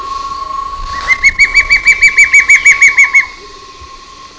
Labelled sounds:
East Amazonian Fire-eye (Pyriglena leuconota)
- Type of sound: song
- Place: Noel Kempff Mercado National Park, Lago Caiman, Bolivia
- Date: 2002-12-10 05:21
- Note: single loudsong. Habitat: Evergreen lowland forest, Seasonally flooded forest. Ref: NKM14B134